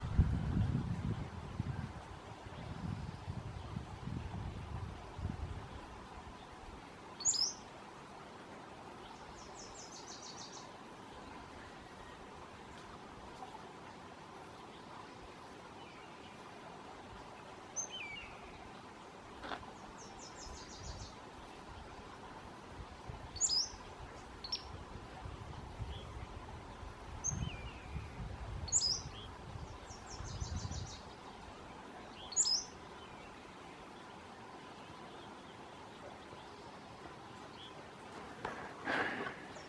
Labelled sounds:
Pacific-slope Flycatcher (Empidonax difficilis)
- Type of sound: song
- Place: San Francisco Peninsula (near Pacifica), San Mateo County, California, United States
- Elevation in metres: 70
- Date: 2020-04-03 11:30